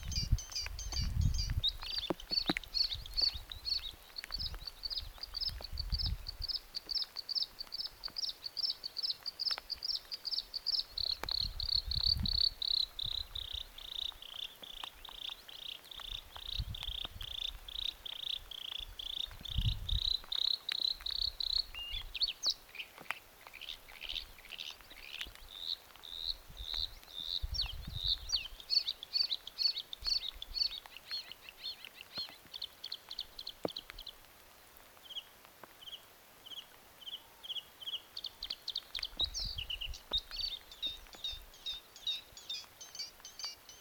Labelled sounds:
Bluethroat (Luscinia svecica)
- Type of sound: song